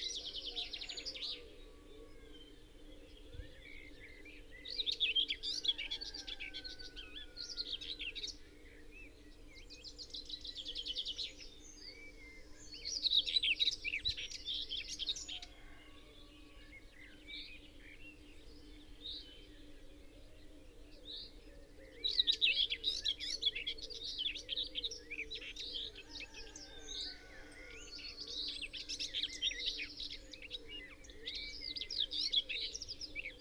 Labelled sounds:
Common Whitethroat (Curruca communis)